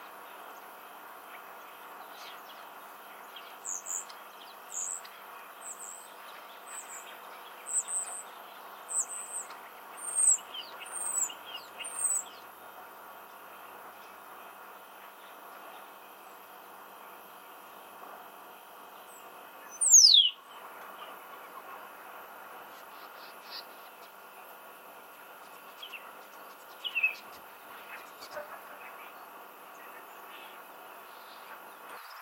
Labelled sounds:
Common Starling (Sturnus vulgaris)
- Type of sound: call